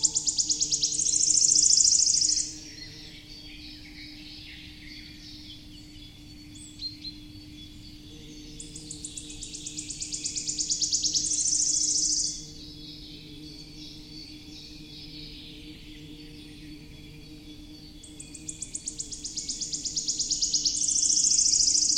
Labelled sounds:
Wood Warbler (Phylloscopus sibilatrix)
- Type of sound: song